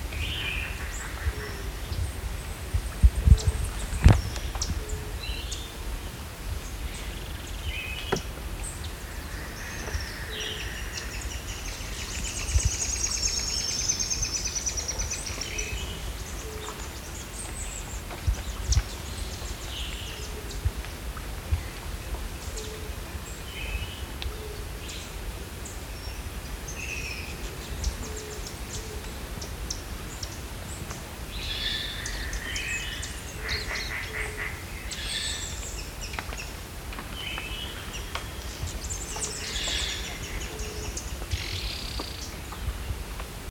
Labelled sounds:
Streak-capped Spinetail (Cranioleuca hellmayri)
- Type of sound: call